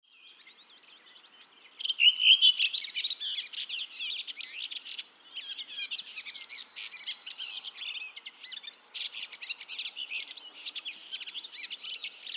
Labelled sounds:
Redwing (Turdus iliacus)
- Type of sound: song
- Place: Vestvågøy, Nordland, Norway
- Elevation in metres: 20
- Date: 2018-06-02